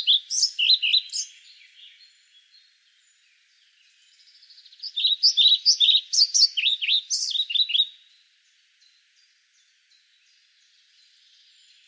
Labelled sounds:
European Pied Flycatcher (Ficedula hypoleuca)
- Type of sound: song